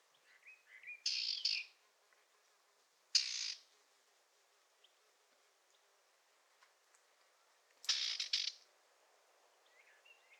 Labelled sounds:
Western Orphean Warbler (Curruca hortensis)
- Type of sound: alarm call, call, flight call
- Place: Leucate, Aude, Languedoc-Roussillon, France
- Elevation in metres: 40
- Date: 2021-05-12 07:00